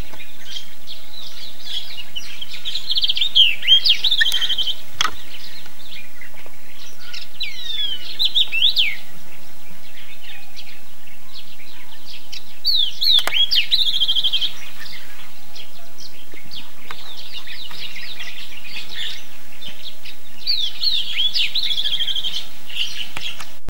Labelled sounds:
Yellow-eyed Babbler (Chrysomma sinense)
- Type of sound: song